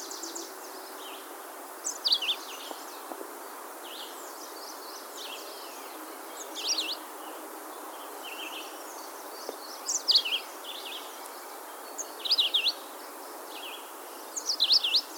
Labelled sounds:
Philadelphia Vireo (Vireo philadelphicus)
- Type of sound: song